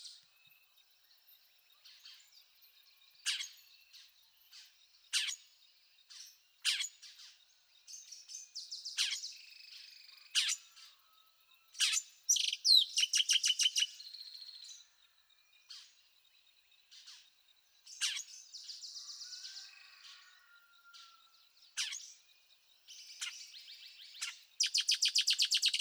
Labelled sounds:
White-throated Towhee (Melozone albicollis)
- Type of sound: dawn song